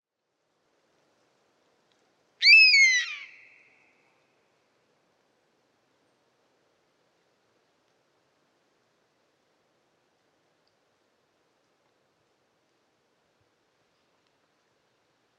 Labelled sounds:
European Honey Buzzard (Pernis apivorus)
- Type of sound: alarm call
- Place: Forsbacka, Vindeln Municipality, Västerbottens län, Sweden
- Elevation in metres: 220
- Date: 2023-08-14 11:30